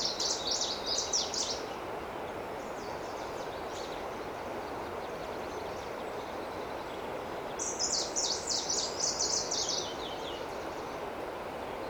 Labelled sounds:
Green Warbler (Phylloscopus nitidus)